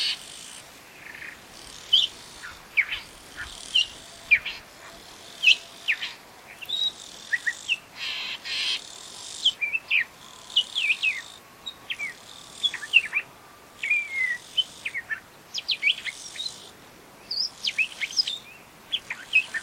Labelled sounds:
Southern Fiscal (Lanius collaris)